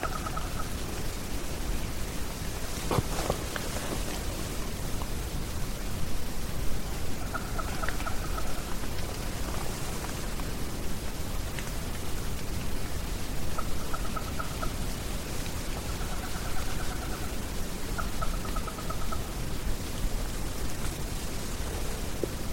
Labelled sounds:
Flores Scops Owl (Otus alfredi)
- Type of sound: song